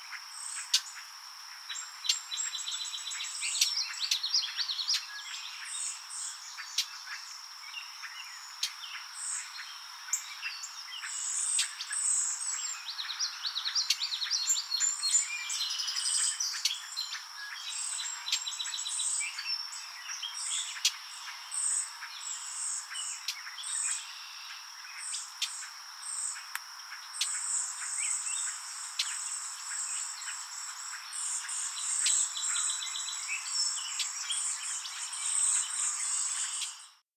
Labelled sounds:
Cedar Waxwing (Bombycilla cedrorum)
- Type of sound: begging call